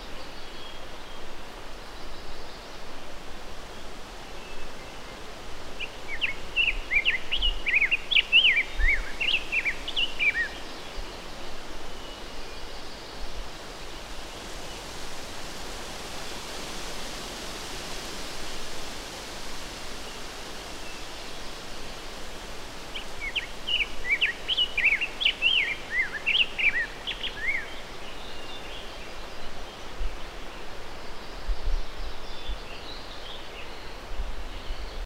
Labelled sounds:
Black-headed Grosbeak (Pheucticus melanocephalus)
- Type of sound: song